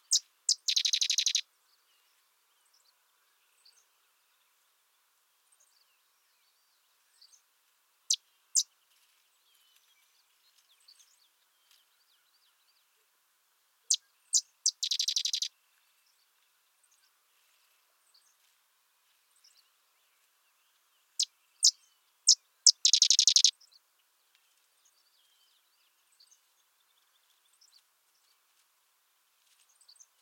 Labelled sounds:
Sedge Wren (Cistothorus stellaris)